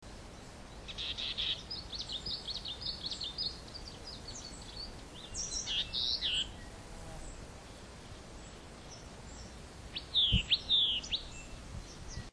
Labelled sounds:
White-bellied Tit (Melaniparus albiventris)
- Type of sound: call, song
- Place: Sultan Hamud, Kenya
- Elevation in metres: 1690
- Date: 2011-01-25 12:00